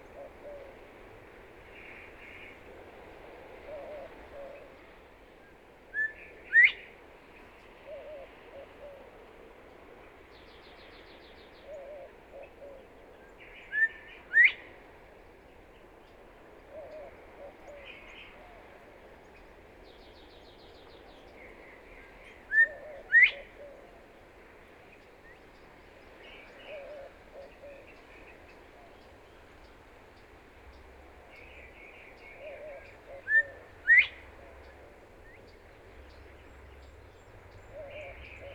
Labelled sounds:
Yucatan Bobwhite (Colinus nigrogularis)
- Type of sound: song